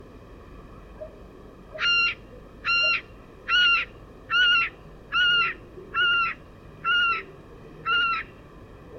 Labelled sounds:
Great Spotted Cuckoo (Clamator glandarius)
- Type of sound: nocturnal flight call
- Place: Casa Vilanova, Barcelona, Catalunya, Spain
- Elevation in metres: 20
- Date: 2021-02-26 21:10
- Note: NocMig in the Catalan Coast. Long series of wails